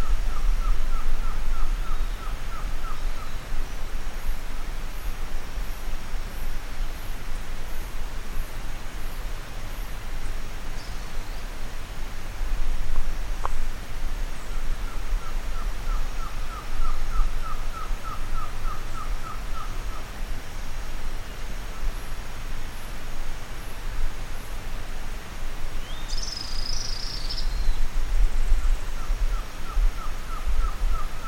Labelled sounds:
Ecuadorian Tyrannulet (Phylloscartes gualaquizae)
- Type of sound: song